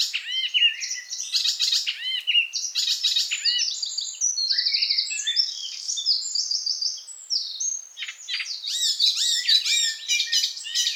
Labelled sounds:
Icterine Warbler (Hippolais icterina)